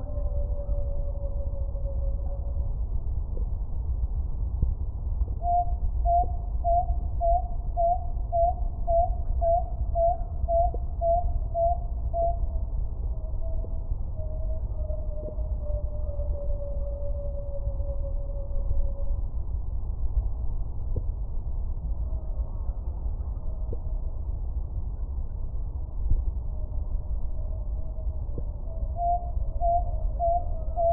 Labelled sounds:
Miombo Pied Barbet (Tricholaema frontata)
- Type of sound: song